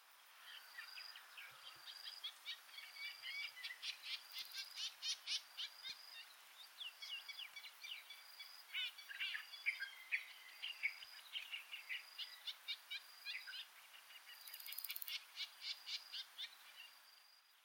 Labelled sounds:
Ashy Woodswallow (Artamus fuscus)
- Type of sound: song
- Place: Bang Phra reservoir, Chon Buri, Thailand
- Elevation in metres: 30
- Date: 2016-05-22 12:30
- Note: Single bird vocalising while perched in a tree